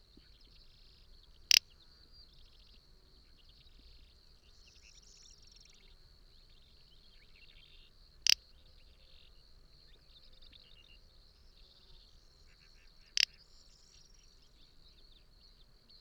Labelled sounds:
Little Bustard (Tetrax tetrax)
- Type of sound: call